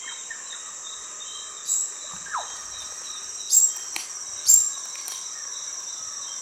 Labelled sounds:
Yellow-olive Flatbill (Tolmomyias sulphurescens)
- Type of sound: call
- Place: Uarini, State of Amazonas, Brazil
- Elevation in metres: 40
- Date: 2018-04-02 07:30